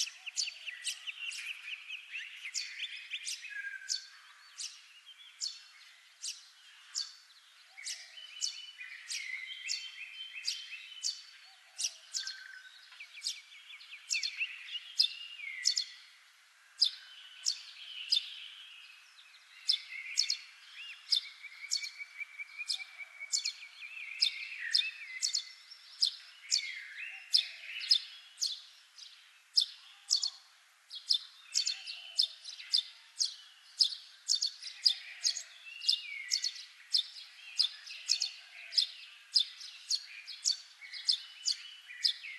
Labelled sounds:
Eurasian Tree Sparrow (Passer montanus)